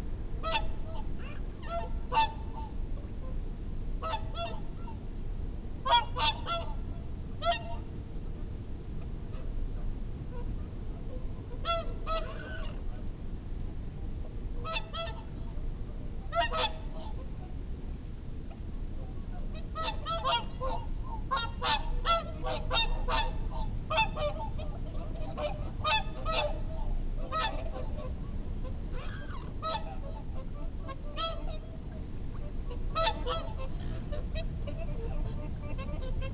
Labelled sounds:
Whooper Swan (Cygnus cygnus)